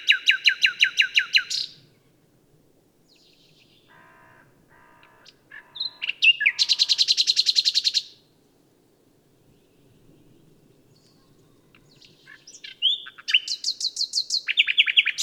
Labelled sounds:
Common Nightingale (Luscinia megarhynchos)
- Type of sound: song